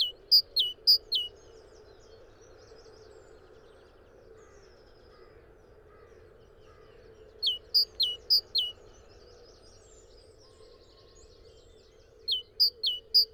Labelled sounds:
Great Tit (Parus major)
- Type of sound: song